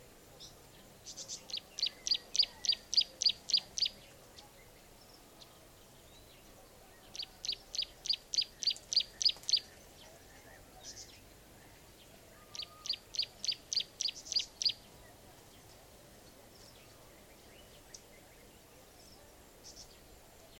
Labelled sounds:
Tawny-flanked Prinia (Prinia subflava)
- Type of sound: song